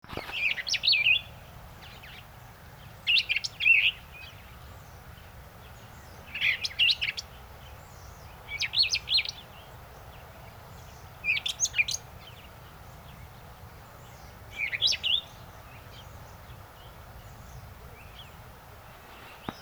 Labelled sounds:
Cape Robin-Chat (Cossypha caffra)
- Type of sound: call
- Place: Armika along Vetriver, Wesselsbron, Free State, South Africa
- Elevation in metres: 1300
- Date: 2018-06-22 07:00